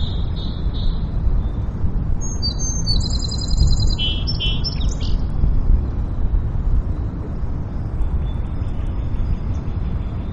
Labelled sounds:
Song Sparrow (Melospiza melodia)
- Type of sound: song